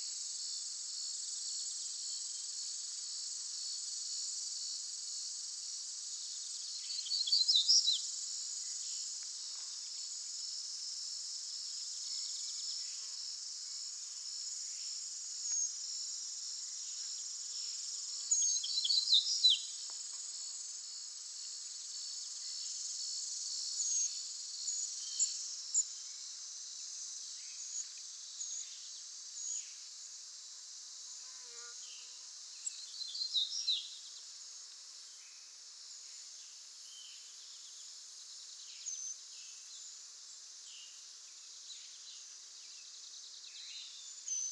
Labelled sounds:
Black-throated Grey Warbler (Setophaga nigrescens)
- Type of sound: song